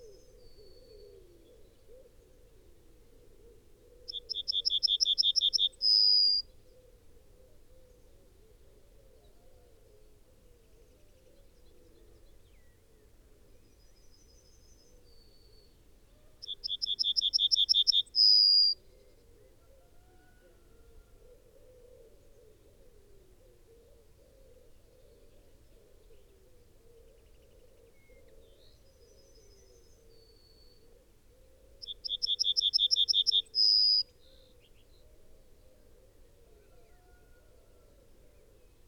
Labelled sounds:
Yellowhammer (Emberiza citrinella)
- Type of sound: song